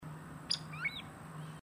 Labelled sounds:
Groove-billed Ani (Crotophaga sulcirostris)
- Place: Fort Pickens, Escambia County, Florida, United States
- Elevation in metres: 0
- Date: 2021-10-23 11:37